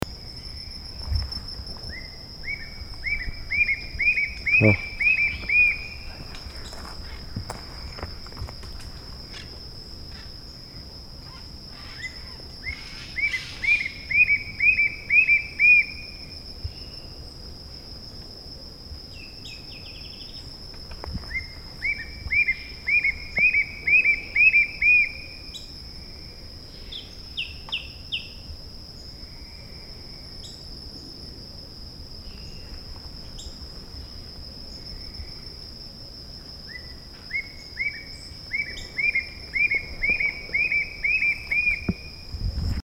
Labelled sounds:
Bright-rumped Attila (Attila spadiceus)
- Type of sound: song
- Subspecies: uropygiatus
- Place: RPPN Estação Veracel, Porto Seguro-BA, Bahia, Brazil
- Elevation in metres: 80
- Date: 2022-06-28 07:00